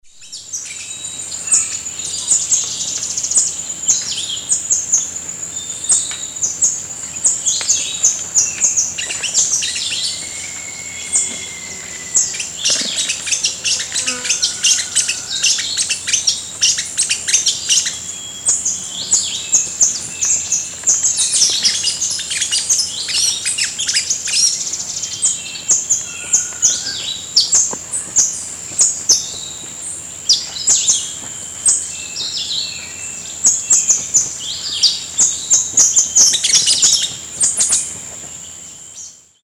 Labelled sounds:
Scarlet-browed Tanager (Heterospingus xanthopygius)
- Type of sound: song
- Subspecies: berliozi
- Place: Esmeraldas: 23 road km NNW Alto Tambo, 2 km N main road, Ecuador
- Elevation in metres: 250
- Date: 2002-02-15